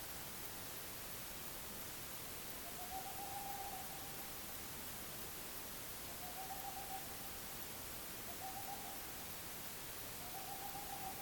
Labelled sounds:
Boreal Owl (Aegolius funereus)